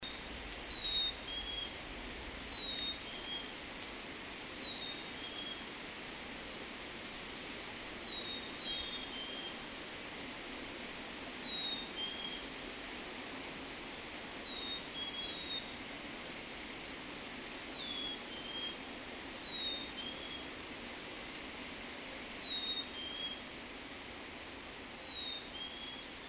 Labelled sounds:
Black-capped Chickadee (Poecile atricapillus)
- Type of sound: call, song
- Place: Hatzic Dike, Fraser Valley, British Columbia, Canada
- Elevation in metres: 10
- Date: 2011-03-23 10:00